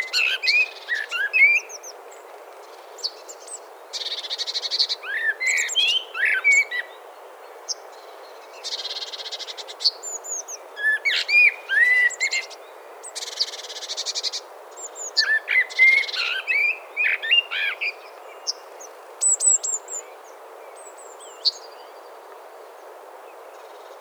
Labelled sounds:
Common Blackbird (Turdus merula)
- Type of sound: song